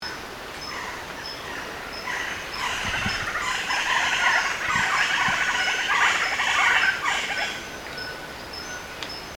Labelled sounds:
Crimson-crested Woodpecker (Campephilus melanoleucos)
- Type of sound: call
- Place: Cristalino Jungle Lodge-Francisco Trail, Alta Floresta, State of Mato Grosso, Brazil
- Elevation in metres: 260
- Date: 2018-10-28 07:30
- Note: A group of at least 3 individuals about 50ft away in terra firme forest. Seemed to be chasing each other around